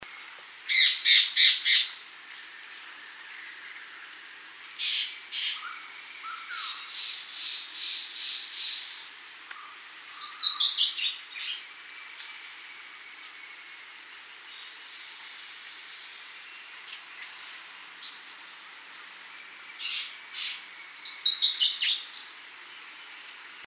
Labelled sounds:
Bertoni's Antbird (Drymophila rubricollis)
- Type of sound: call, song, st1 male song, st3 harsh call
- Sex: male
- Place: Estrada da Graciosa, Paraná state, Brazil
- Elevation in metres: 850
- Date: 2002-07-03 07:38